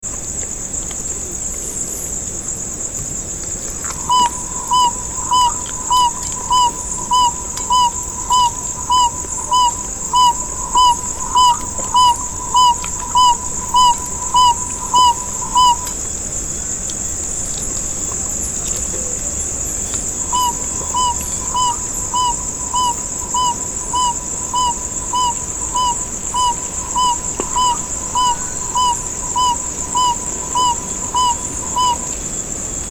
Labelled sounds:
Sokoke Scops Owl (Otus ireneae)
- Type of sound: song
- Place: Malindi, Kilifi, Kenya
- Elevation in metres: 20
- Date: 2013-08-27 22:38